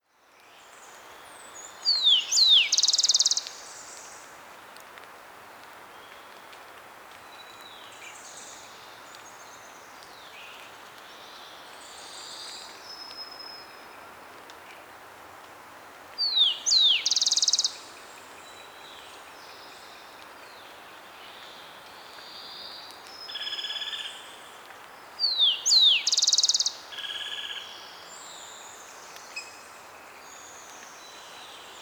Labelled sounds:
Rufous-collared Sparrow (Zonotrichia capensis)
- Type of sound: song
- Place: Quito, Distrito Metropolitano de Quito, Pichincha, Ecuador
- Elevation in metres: 2900
- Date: 2015-02-09 09:30